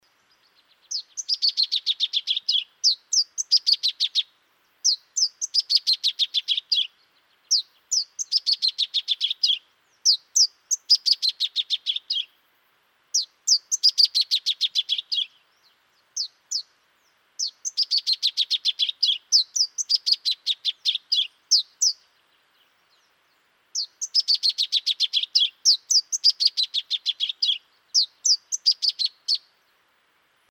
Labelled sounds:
Southern Yellowthroat (Geothlypis velata)
- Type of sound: song
- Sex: male
- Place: Chapada Diamantina. Lençóis/Capão trail, Brazil
- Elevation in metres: 1000
- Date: 2004-03-30 06:47
- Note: campo rupestre - song after playback by male recorded in XC212347